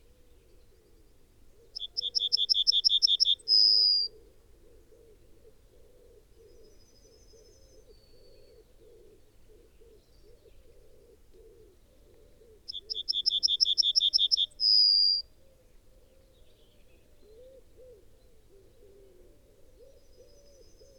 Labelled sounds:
Yellowhammer (Emberiza citrinella)
- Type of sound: song
- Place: Ryedale District (near Helperthorpe), North Yorkshire, England, United Kingdom
- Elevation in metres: 80
- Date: 2015-07-16 05:54